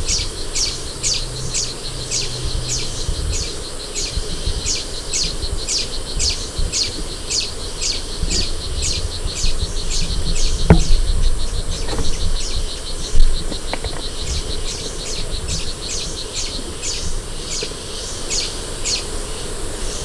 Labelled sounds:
Long-billed Hermit (Phaethornis longirostris)
- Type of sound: song